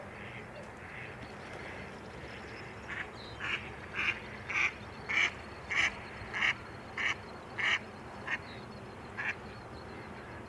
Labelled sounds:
Mallard (Anas platyrhynchos)
- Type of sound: flight call
- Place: Gmina Rydzyna (near Dąbcze), leszczyński, Greater Poland Voivodeship, Poland
- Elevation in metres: 90
- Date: 2021-11-13 09:04
- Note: Small artificial water reservoir. Recorder Zoom H5+ Sennheiser MKE 600. No edit